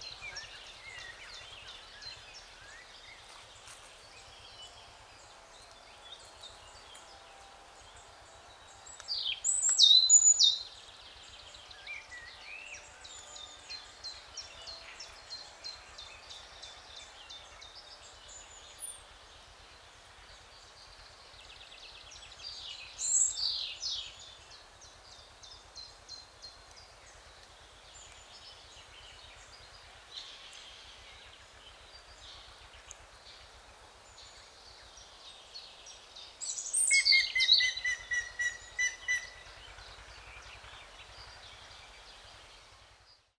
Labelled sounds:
Grey-headed Woodpecker (Picus canus)
- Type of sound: song